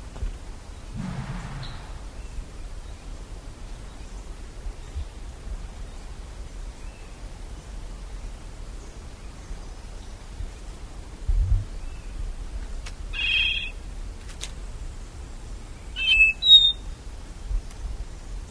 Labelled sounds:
Plumbeous Tyrant (Knipolegus cabanisi)
- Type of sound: song